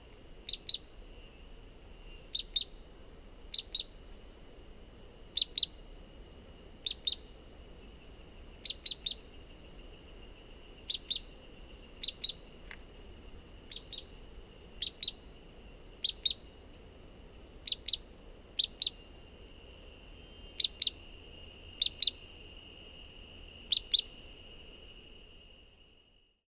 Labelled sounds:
Scaled Antbird (Drymophila squamata)
- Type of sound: call